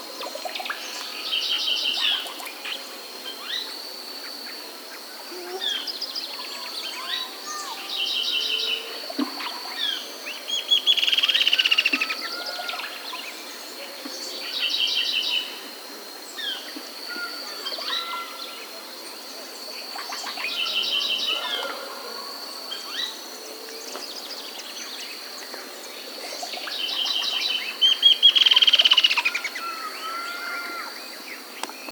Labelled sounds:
Creamy-bellied Antwren (Herpsilochmus motacilloides)
- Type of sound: song